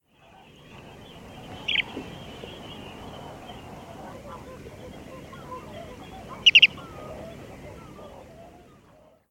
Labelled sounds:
Ruddy Turnstone (Arenaria interpres)
- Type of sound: call, flight call
- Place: Ebro Delta, Catalonia, Spain
- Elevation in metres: 0
- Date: 2020-01-05 17:00